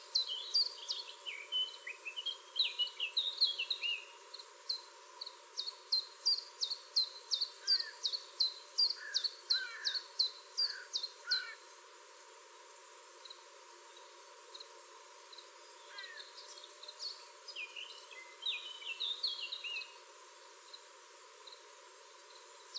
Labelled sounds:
Eurasian Blackcap (Sylvia atricapilla)
- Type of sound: song